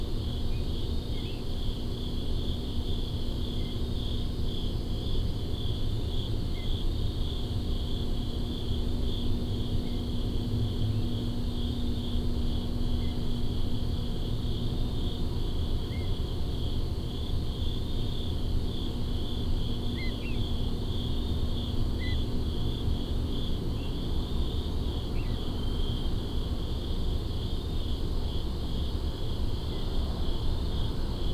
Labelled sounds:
Rose-breasted Grosbeak (Pheucticus ludovicianus)
- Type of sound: nocturnal flight call
- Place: Elkins Park, PA, United States
- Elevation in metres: 60
- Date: 2023-09-20 02:16